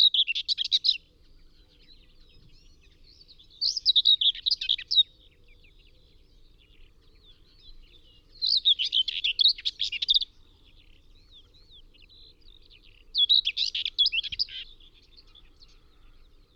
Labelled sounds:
Common Whitethroat (Curruca communis)
- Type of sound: song